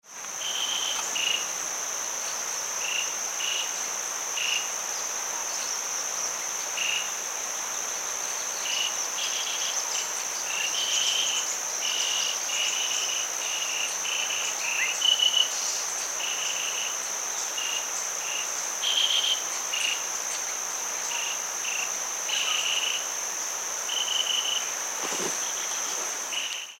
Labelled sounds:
Bronze-green Euphonia (Euphonia mesochrysa)
- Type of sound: song
- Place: San Pedro Jagua, Cundinamarca, Colombia
- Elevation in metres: 1300
- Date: 2023-12-14 11:00